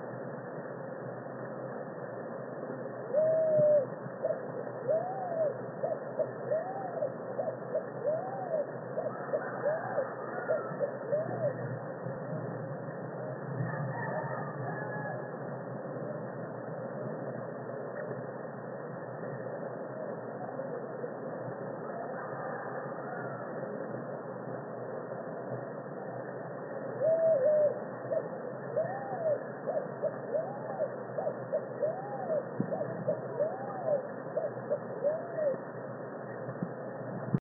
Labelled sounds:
Pale-vented Pigeon (Patagioenas cayennensis)
- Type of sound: song